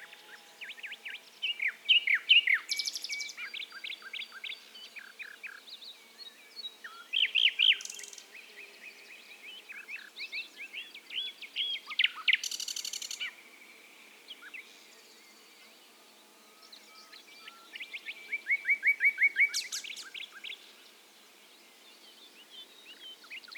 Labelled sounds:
Common Nightingale (Luscinia megarhynchos)
- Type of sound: song